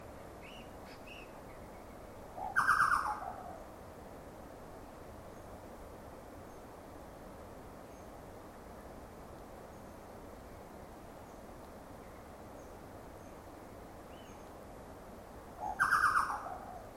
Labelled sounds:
Chucao Tapaculo (Scelorchilus rubecula)
- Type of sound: song
- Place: Reserva Nacional Altos de Lircay, Vilches, Region VII, Chile
- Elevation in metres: 1405
- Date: 2011-11-12 8:16
- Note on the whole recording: Sendero Aliwenmaurida. Natural song. Distance to mic. 8m, seen in track just before recording